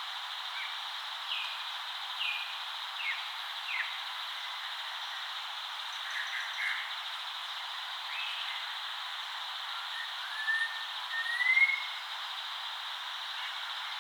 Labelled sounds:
Tanzanian Illadopsis (Illadopsis distans)
- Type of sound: song